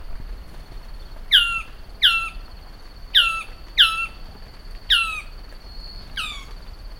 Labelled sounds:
Magnificent Bird-of-paradise (Diphyllodes magnificus)
- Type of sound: call
- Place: Arfak Mountains, Vogelkop, Papua, Indonesia
- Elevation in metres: 1400
- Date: 2019-08-28 06:30